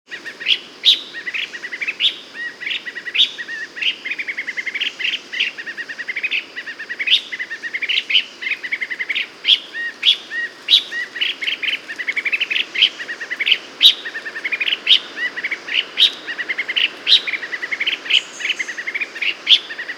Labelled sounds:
Abbott's Babbler (Malacocincla abbotti)
- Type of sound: alarm call
- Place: Tmat Boey, Preah Vihear Province, Cambodia
- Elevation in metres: 70
- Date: 2012-12-28 09:13